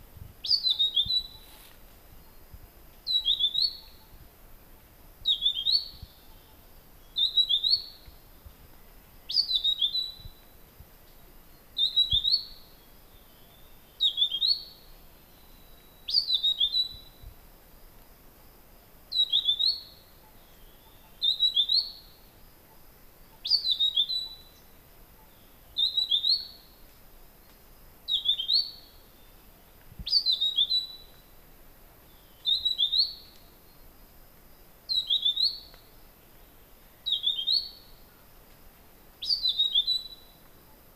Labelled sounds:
Grey-headed Canary-flycatcher (Culicicapa ceylonensis)
- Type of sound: song
- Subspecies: calochrysea
- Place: Phú Lộc, Thừa Thiên Huế, Vietnam
- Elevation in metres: 1300
- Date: 2023-02-25 06:00